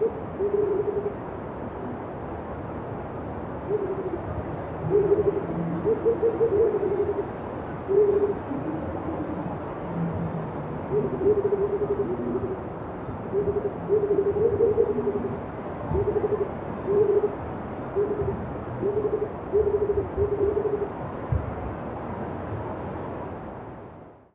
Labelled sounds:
Rufous Motmot (Baryphthengus martii)